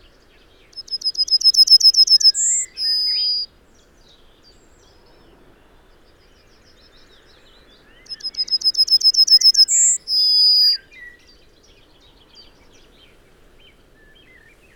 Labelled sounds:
Yellowhammer (Emberiza citrinella)
- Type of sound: song